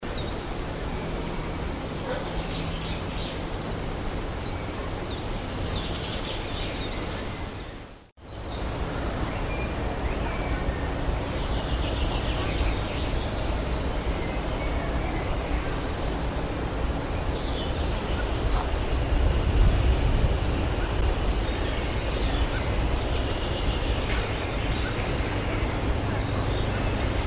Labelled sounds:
Common Firecrest (Regulus ignicapilla)
- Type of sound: begging call, call, song
- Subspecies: ignicapilla
- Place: Korshavn, Denmark
- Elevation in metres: 4
- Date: 0202-05-30 14:41